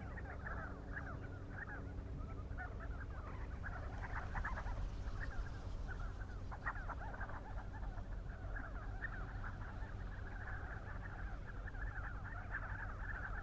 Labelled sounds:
Spotted Sandgrouse (Pterocles senegallus)
- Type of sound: call